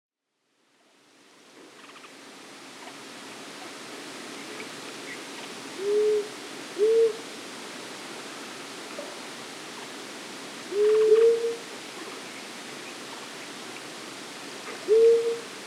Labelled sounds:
Little Buttonquail (Turnix velox)
- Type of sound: song
- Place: Mount Wood Homestead area, Sturt NP, New South Wales, Australia
- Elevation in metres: 130
- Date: 2020-08-28 00:00